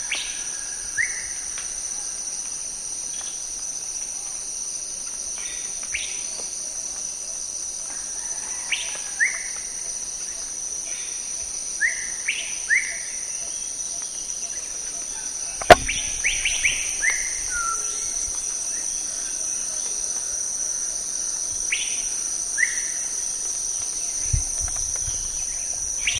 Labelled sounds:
Philippine Fairy-bluebird (Irena cyanogastra)